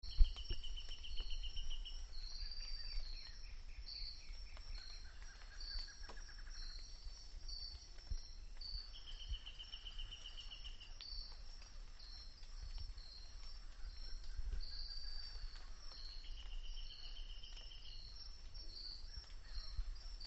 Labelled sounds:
Trilling Gnatwren (Ramphocaenus melanurus)
- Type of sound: song
- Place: Teixeira de Freitas, Bahia, Brazil
- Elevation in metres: 130
- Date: 2017-11-16 06:15